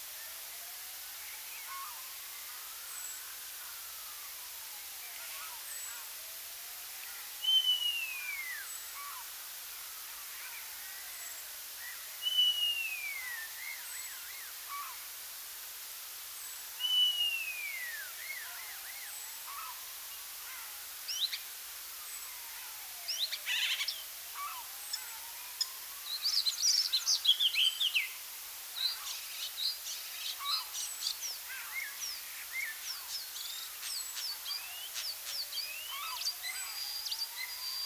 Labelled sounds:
Common Starling (Sturnus vulgaris)